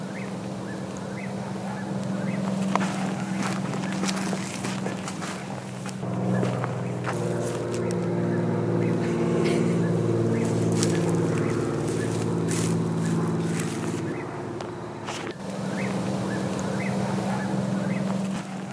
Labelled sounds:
Eastern Whip-poor-will (Antrostomus vociferus)
- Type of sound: song
- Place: College Station, Brazos County, Texas, United States
- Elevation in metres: 100
- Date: 2014-04-08 20:20
- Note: Three birds were calling, but the phone only picked up the loudest one. There is lots of background noise as this was a particularly noisy night with air traffic and barky dogs. The recorder also did not do a good job of keeping still